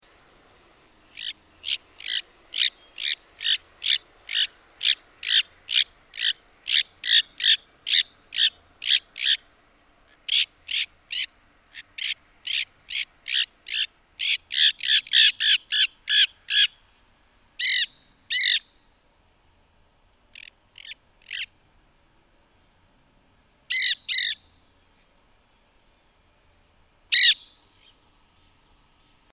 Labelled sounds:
Nanday Parakeet (Aratinga nenday)
- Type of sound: call
- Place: St. Petersburg, Pinellas Co., Florida, United States
- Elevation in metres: 2
- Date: 2012-05-23 18:30
- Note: natural vocalization; calls from a pair of birds perched on a wire. These are part of a well established population in the St. Petersburg area